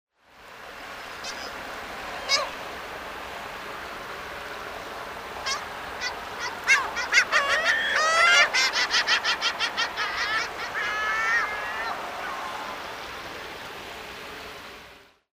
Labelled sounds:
Heermann's Gull (Larus heermanni)
- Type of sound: call
- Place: J Street Marina, Chula Vista, San Diego Co, California, United States
- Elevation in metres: 0
- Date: 2017-01-19 12:37
- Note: Heermann's Gull calls from a mixed-species gull flock, not seen calling, only adults present